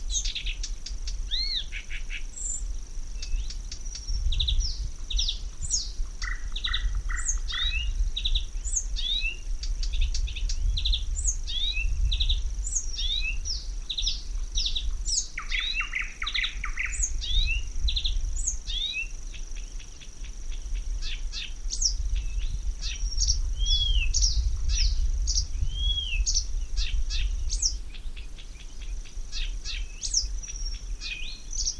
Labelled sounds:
Blyth's Reed Warbler (Acrocephalus dumetorum)
- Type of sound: song